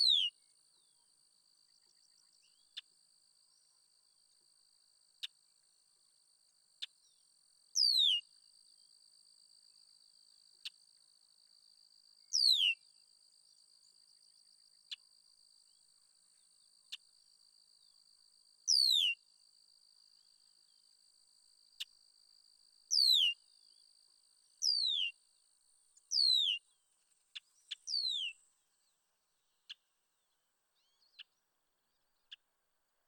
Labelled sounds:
Red-winged Blackbird (Agelaius phoeniceus)
- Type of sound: call